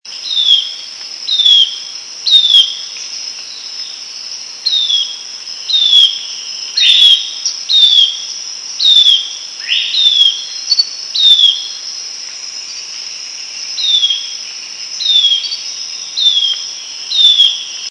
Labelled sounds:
Alagoas Antwren (Myrmotherula snowi)
- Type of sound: song
- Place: Engenho Jussará, Gravatá, Pernambuco, Brazil
- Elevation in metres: 700
- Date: 2005-04-22 06:00
- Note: observed at a humid forest of mountain